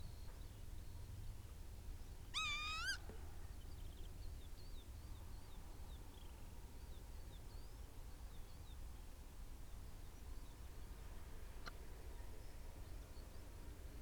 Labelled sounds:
Northern Lapwing (Vanellus vanellus)
- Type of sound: call
- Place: Ryedale District (near Helperthorpe), North Yorkshire, England, United Kingdom
- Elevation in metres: 80
- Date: 2014-06-19 07:01
- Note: Lapwing anxiety call ... not filtered ... parabolic